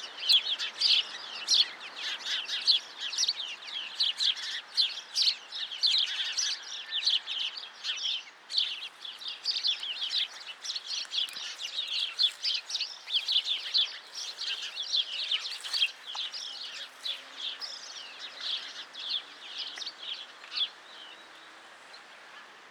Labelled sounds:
Italian Sparrow (Passer italiae)